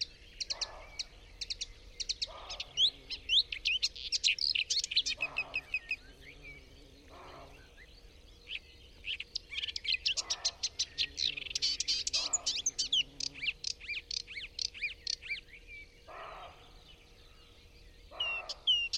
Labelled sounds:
Marsh Warbler (Acrocephalus palustris)
- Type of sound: song